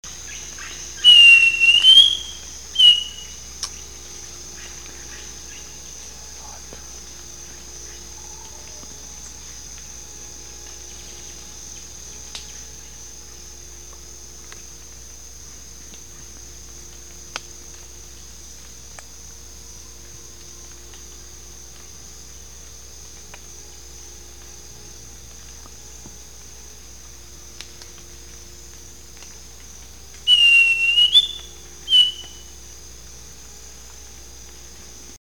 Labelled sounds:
Guianan Schiffornis (Schiffornis olivacea)
- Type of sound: song?
- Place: Bakhuys mountains, Suriname
- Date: 2006-05-10